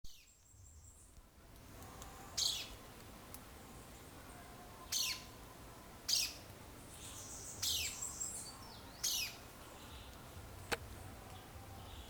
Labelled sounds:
Black-capped Foliage-gleaner (Philydor atricapillus)
- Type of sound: call
- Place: Nova Veneza, Santa Catarina, Brazil
- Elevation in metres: 150
- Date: 2012-11-10 10:30